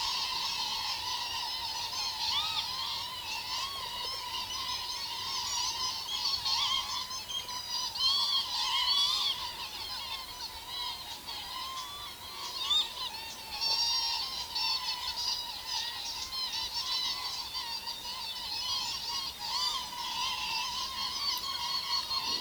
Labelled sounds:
Northern Lapwing (Vanellus vanellus)
- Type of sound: call